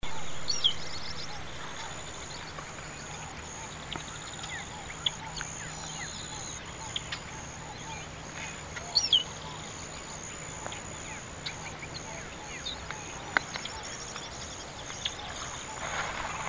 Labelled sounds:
Rusty-flanked Crake (Laterallus levraudi)
- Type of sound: alarm call, call
- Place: Bachaquero, Venezuela
- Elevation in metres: 0
- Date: 2011-03-16 08:30